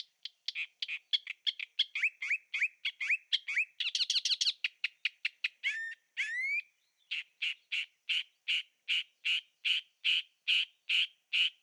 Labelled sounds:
Thick-billed Warbler (Arundinax aedon)
- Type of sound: song